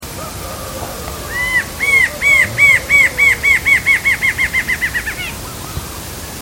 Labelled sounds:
Rufous-capped Antshrike (Thamnophilus ruficapillus)
- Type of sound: song
- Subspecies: jaczewskii
- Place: Rio Chido Trail, San Lorenzo, Peru
- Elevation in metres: 3000
- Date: 2017-07-31 07:00
- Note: Same bird as XC414348